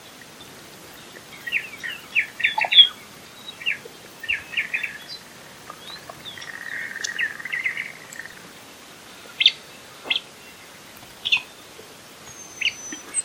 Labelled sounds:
Many-colored Rush Tyrant (Tachuris rubrigastra)
- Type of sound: call, song
- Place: Mostardas, Rio Grande do Sul, Brazil
- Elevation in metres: 10
- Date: 2021-11-08 11:17